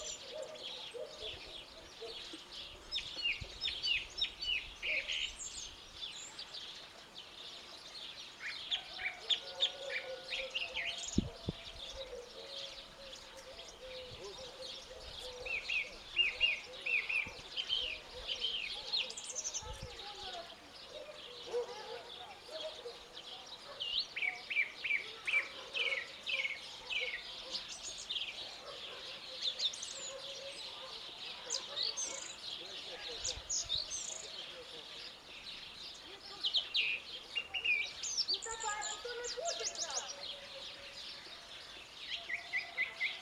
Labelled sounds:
Song Thrush (Turdus philomelos)
- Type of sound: song